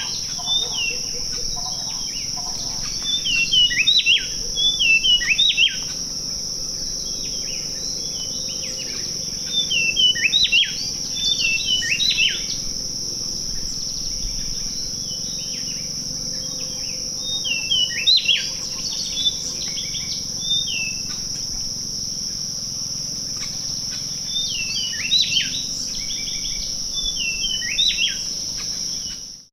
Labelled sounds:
Spot-breasted Wren (Pheugopedius maculipectus)
- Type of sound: song